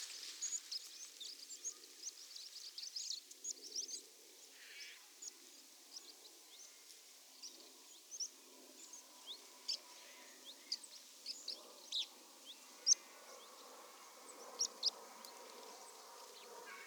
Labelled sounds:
Rock Bunting (Emberiza cia)
- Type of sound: call
- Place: Mas Chauvet / ISTRES, France
- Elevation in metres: 30
- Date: 2021-11-21 10:00